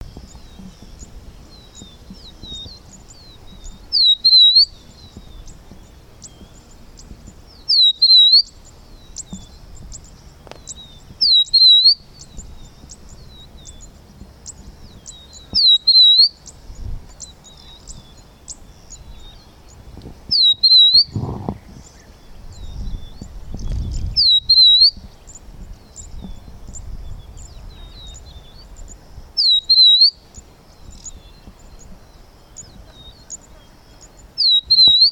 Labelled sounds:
Rufous-naped Lark (Mirafra africana)
- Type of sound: call
- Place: Grassland near Bultfontein rd, Bloemfontein, Free State, South Africa
- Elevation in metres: 1300
- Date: 2022-01-29 11:00